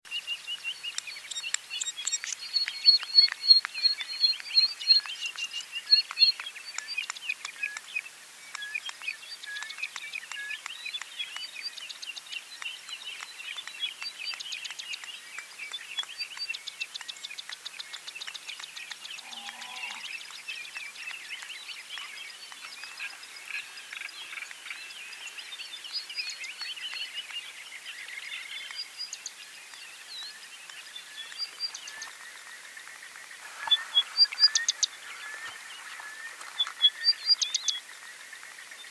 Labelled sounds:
Cloud Cisticola (Cisticola textrix)
- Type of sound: song
- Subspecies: major
- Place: Faan Meintjes Nature Reserve (near Klerksdorp), Southern DC, North West, South Africa
- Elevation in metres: 1400
- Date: 2019-10-28 05:51